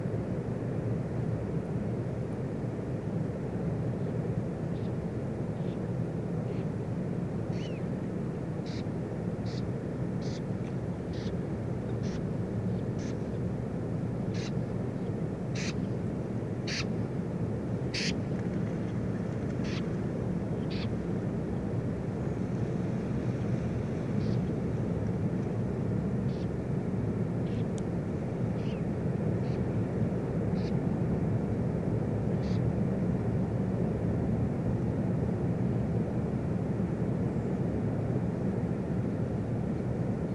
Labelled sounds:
Common Snipe (Gallinago gallinago)
- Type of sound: nocturnal flight call
- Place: Barleycove, County Cork, Ireland
- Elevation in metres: 0
- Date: 2022-11-15 02:30